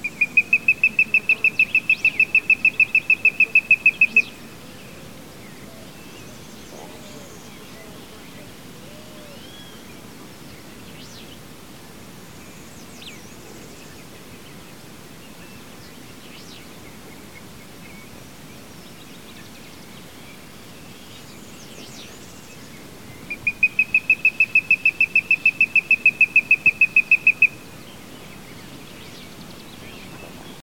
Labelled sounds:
Olive-crowned Crescentchest (Melanopareia maximiliani)
- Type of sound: song